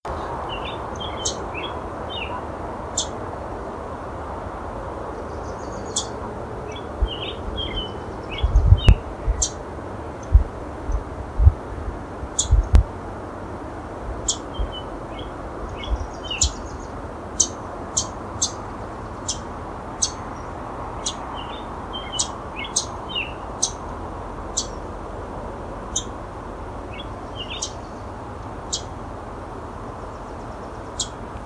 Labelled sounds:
Black-throated Grey Warbler (Setophaga nigrescens)
- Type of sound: alarm call
- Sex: male
- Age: adult
- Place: Highway 101 across from Snug Harbor Cafe (near Port Townsend), Jefferson County, Washington, United States
- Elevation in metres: 0
- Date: 2022-05-09 11:00